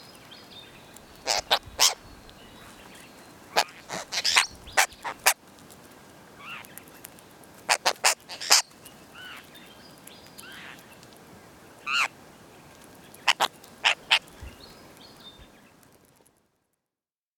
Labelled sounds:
Apostlebird (Struthidea cinerea)
- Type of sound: call